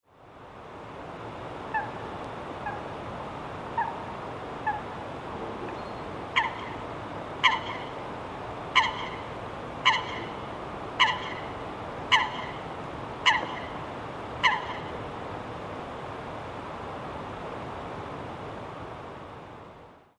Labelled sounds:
Eurasian Coot (Fulica atra)
- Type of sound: call
- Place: Bromley-by-Bow, London, United Kingdom